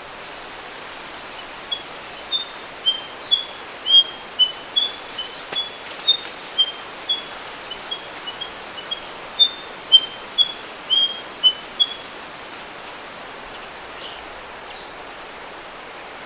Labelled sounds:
Northern Fantail (Rhipidura rufiventris)
- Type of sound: song